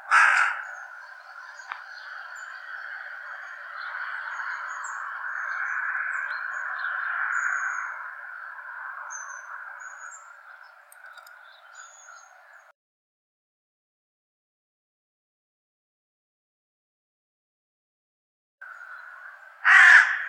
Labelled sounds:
Carrion Crow (Corvus corone)
- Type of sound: call